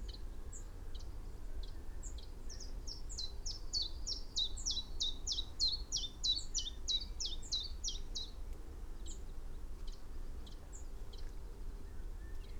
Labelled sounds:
Common Chiffchaff (Phylloscopus collybita)